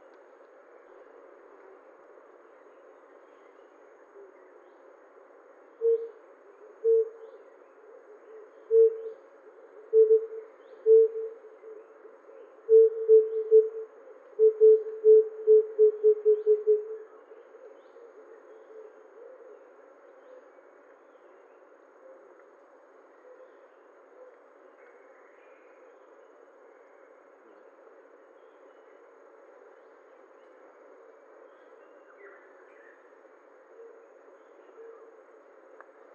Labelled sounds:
Tambourine Dove (Turtur tympanistria)
- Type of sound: song